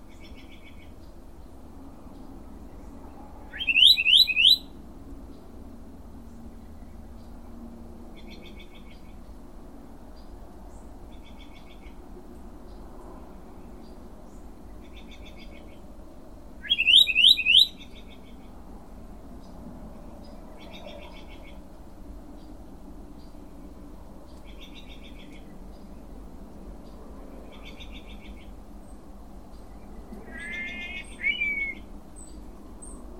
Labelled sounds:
Helmeted Manakin (Antilophia galeata)